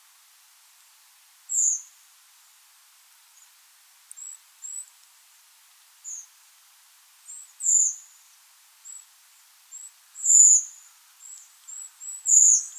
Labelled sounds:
Eurasian Treecreeper (Certhia familiaris)
- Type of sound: call